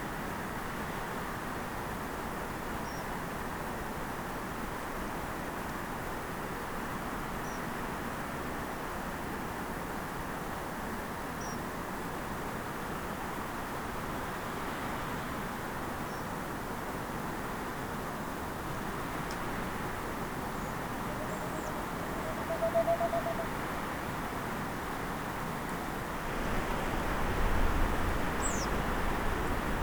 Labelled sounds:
Boreal Owl (Aegolius funereus)